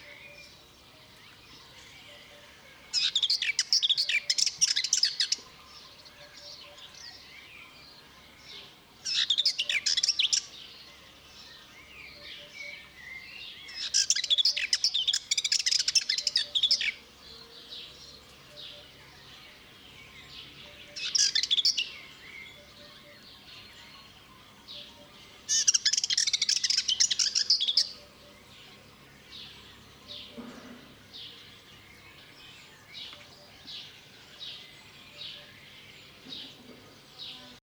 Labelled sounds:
Eastern Subalpine Warbler (Curruca cantillans)
- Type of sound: song